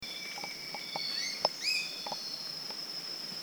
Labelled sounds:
Bright-rumped Attila (Attila spadiceus)
- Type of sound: call
- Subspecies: uropygiatus
- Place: Santa Cruz Cabrália, Bahia, Brazil
- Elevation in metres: 130
- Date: 2013-05-11 06:30
- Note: FNJV 30075 - Casa da Floresta